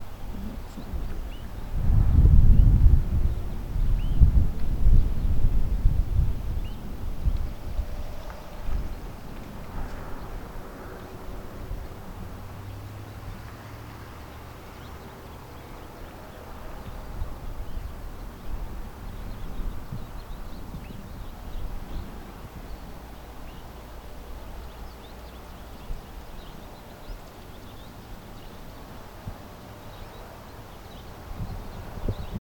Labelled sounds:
Swainson's Thrush (Catharus ustulatus)
- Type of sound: flight call
- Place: Cut Bank, Glacier County, Montana, United States
- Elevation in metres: 1100
- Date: 2016-05-20 13:40